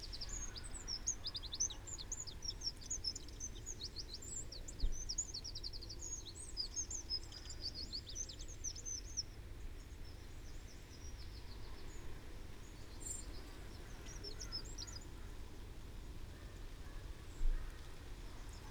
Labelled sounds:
Eurasian Wren (Troglodytes troglodytes)
- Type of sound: song
- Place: Ryedale District (near Helperthorpe), North Yorkshire, England, United Kingdom
- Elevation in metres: 80
- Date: 2021-10-26 07:41